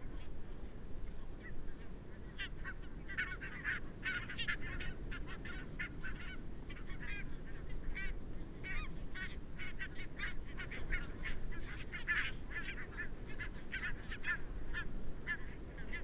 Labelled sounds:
Barnacle Goose (Branta leucopsis)